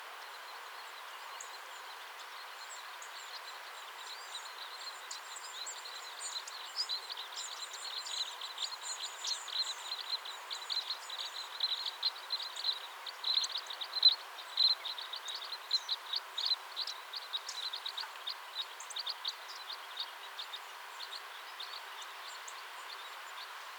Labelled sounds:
Red Crossbill (Loxia curvirostra)
- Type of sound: call
- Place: Baikal Ringing Station, Tankhoy, Irkutsk, Russian Federation
- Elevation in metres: 440
- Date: 2018-05-17 05:50